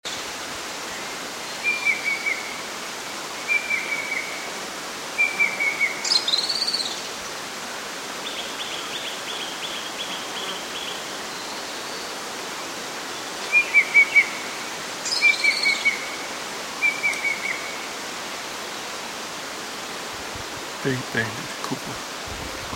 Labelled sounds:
Banded Bay Cuckoo (Cacomantis sonneratii)
- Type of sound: song
- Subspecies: sonneratii
- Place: Below Bompu Camp Eagles Nest at 1200 m, India
- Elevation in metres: 1400
- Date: 2013-04-05 11:00
- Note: Call of Asian Emerald, only edit is amplification 6 db